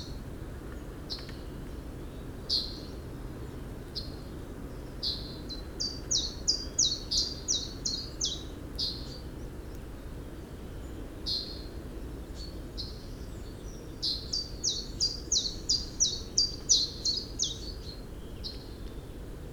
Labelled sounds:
Common Chiffchaff (Phylloscopus collybita)
- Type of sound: song